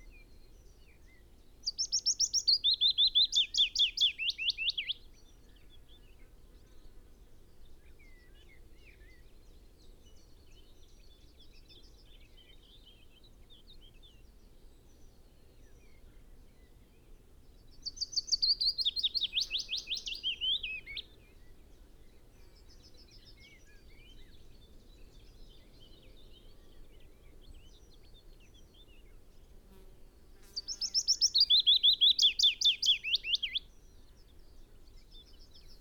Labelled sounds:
Willow Warbler (Phylloscopus trochilus)